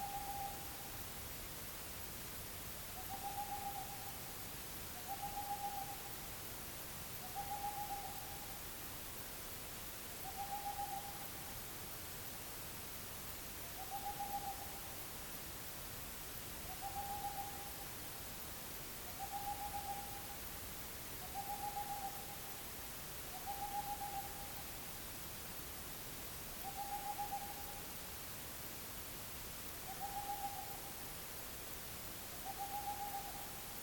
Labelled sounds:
Boreal Owl (Aegolius funereus)
- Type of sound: song